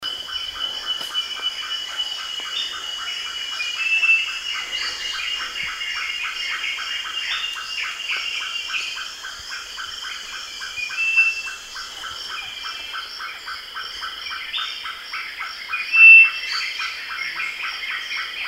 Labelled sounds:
Blackcap Illadopsis (Illadopsis cleaveri)
- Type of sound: song
- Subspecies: batesi
- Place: Mount Kupe, Max's Trail, Nyasoso, Cameroon
- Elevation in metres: 900
- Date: 2012-04-01
- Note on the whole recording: This two note song echoed around us for some time as the bird moved around us as I played back parts of this recording but it never showed. Sounds right for this species but as I didn't see it I could be wrong